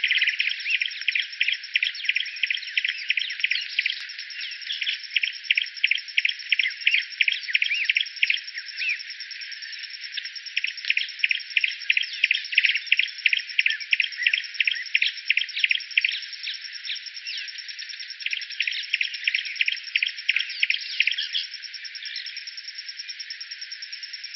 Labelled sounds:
Yellow-breasted Apalis (Apalis flavida)
- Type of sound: song